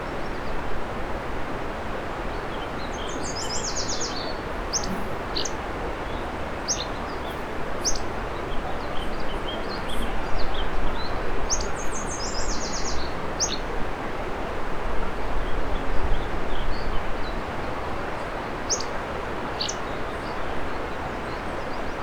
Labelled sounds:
Hammond's Flycatcher (Empidonax hammondii)
- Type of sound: song